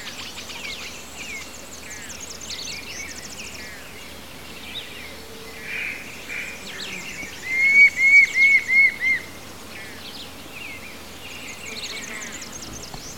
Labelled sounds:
Red-billed Scythebill (Campylorhamphus trochilirostris)
- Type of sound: song